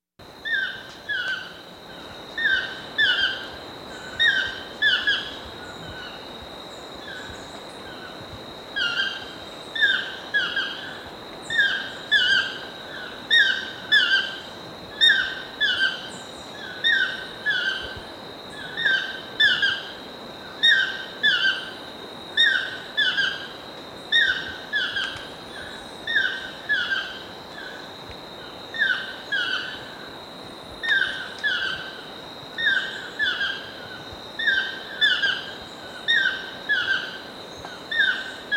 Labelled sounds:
Yellow-throated Toucan (Ramphastos ambiguus)
- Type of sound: song
- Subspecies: ambiguus
- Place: PNN Picachos, San vicente del Caguán, Caquetá, Colombia
- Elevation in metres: 1300